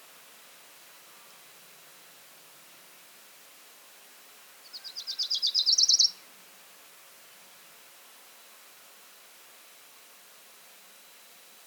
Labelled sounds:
Lucy's Warbler (Leiothlypis luciae)
- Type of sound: song